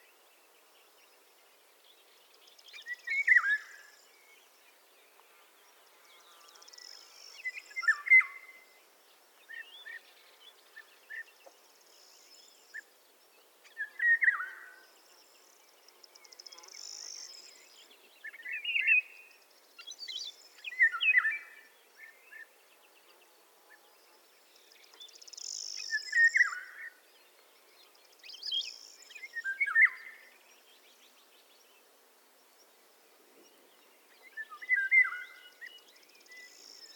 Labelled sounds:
Eurasian Golden Oriole (Oriolus oriolus)
- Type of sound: call